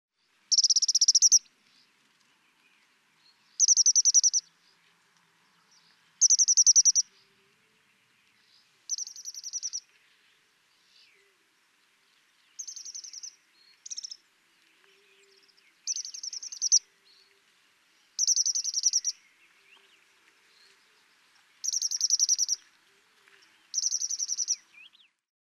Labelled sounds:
Brown Accentor (Prunella fulvescens)
- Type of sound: call
- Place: Monastery south of Lhasa, China
- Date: 2019-07-24 10:00